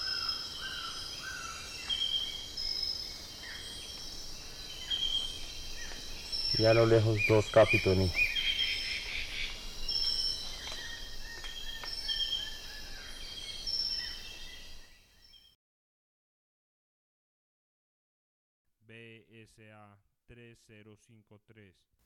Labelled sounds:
Pearly Antshrike (Megastictus margaritatus)